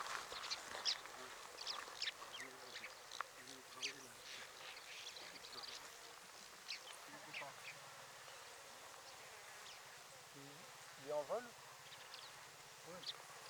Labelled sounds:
Blyth's Pipit (Anthus godlewskii)
- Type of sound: flight call
- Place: Ögiy, Ulziit, Arkhangai, Mongolia
- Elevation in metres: 1300
- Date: 2022-09-09 08:00